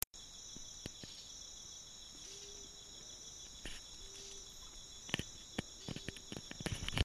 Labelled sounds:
Scaled Pigeon (Patagioenas speciosa)
- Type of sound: song
- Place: Santa Cecilia, Serrania de San Lucas, Colombia
- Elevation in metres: 1550
- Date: 2010-01-07 15:00